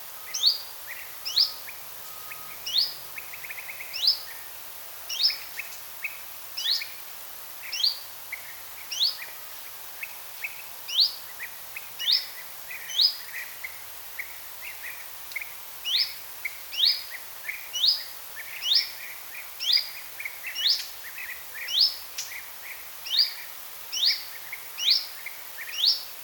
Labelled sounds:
Common Chiffchaff (Phylloscopus collybita)
- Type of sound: call